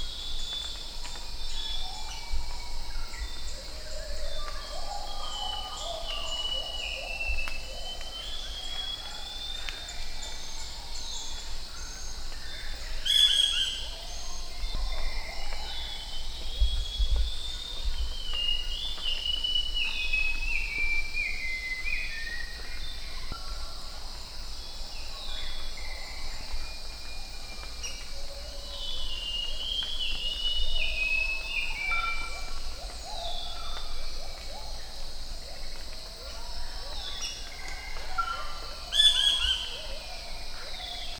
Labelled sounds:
Crimson-winged Woodpecker (Picus puniceus)
- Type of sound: song